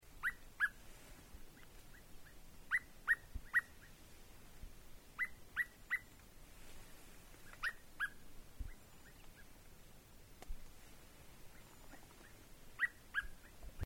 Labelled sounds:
Blackish Tapaculo (Scytalopus latrans)
- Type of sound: song
- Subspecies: latrans
- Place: Ventanas Peak Road, Jardin, Antioquia, W Andes, Colombia
- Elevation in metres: 2800
- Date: 2013-02-01 07:00